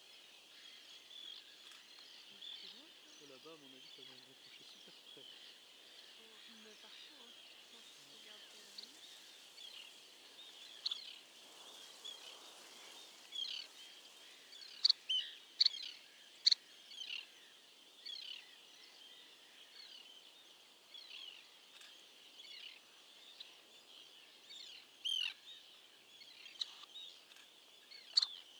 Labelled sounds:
Red-necked Phalarope (Phalaropus lobatus)